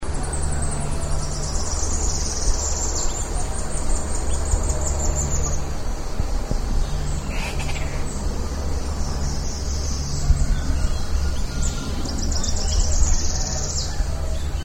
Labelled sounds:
Ash-browed Spinetail (Cranioleuca curtata)
- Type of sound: song
- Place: Laguna de Pedro Palo, Cundinamarca, Colombia
- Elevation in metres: 2000
- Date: 2009-08-16 08:00